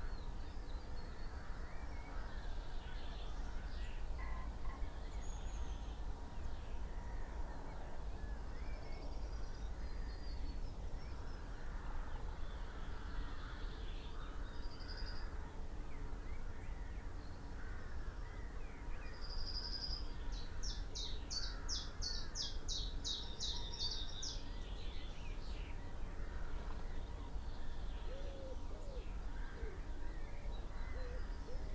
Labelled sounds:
Carrion Crow (Corvus corone)